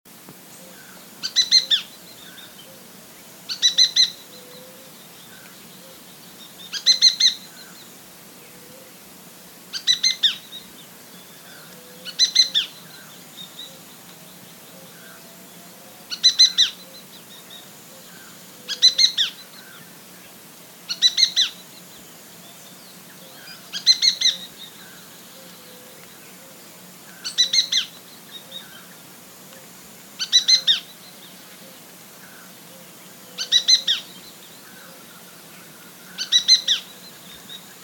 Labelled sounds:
White-whiskered Spinetail (Synallaxis candei)
- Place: Sin descripcion del lugar de colecta-Córdoba, Colombia
- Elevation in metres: 120
- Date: 1996-08-16